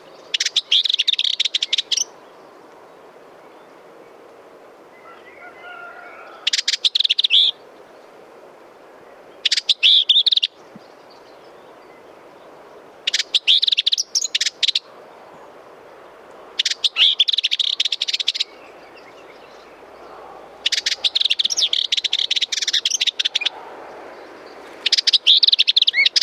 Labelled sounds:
Rüppell's Warbler (Curruca ruppeli)
- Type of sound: song